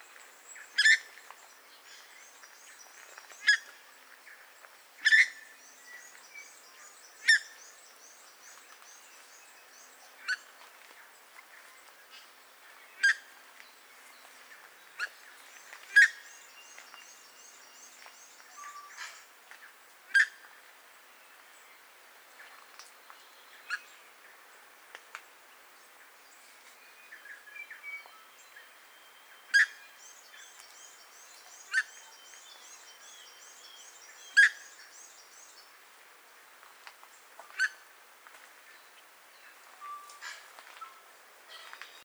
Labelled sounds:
Australasian Swamphen (Porphyrio melanotus)
- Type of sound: call